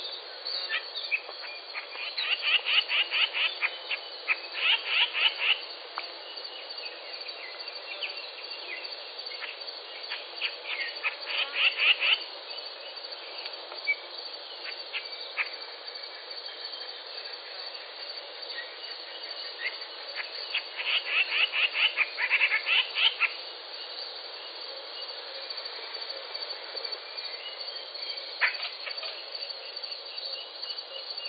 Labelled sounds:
Grey-olive Greenbul (Phyllastrephus cerviniventris)
- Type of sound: song
- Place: Mbatamila, Mecula, Niassa, Mozambique
- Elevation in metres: 600
- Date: 2016-12-09 05:59